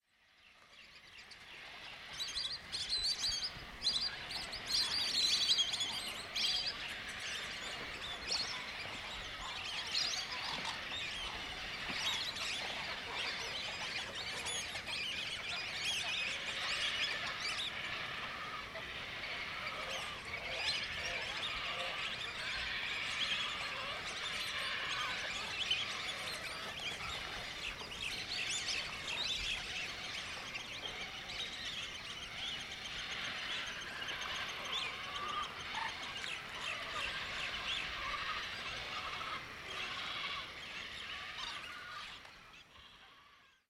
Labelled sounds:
Lesser Whistling Duck (Dendrocygna javanica)
- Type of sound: call
- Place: Shreenagar Rural, Bharatpur, Rajasthan, India
- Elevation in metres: 180
- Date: 2016-12-21 17:00
- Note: Flock close by track at stork colony, with noisy chicks of latter calling in background